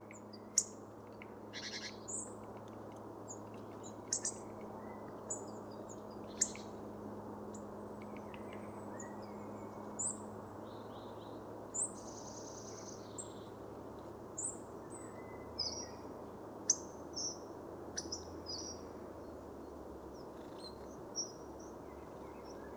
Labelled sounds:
Hawfinch (Coccothraustes coccothraustes)
- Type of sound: call
- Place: Baggböle, Umeå, Västerbottens län, Sweden
- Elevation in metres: 10
- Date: 2018-04-04 07:00